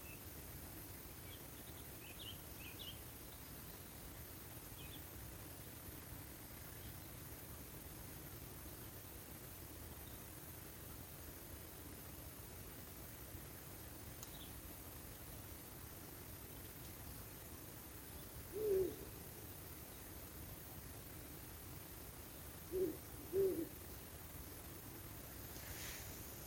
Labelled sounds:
Ural Owl (Strix uralensis)
- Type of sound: song